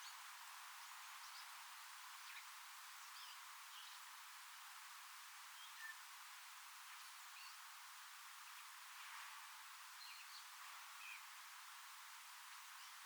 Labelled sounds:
Common Blackbird (Turdus merula)
- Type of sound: song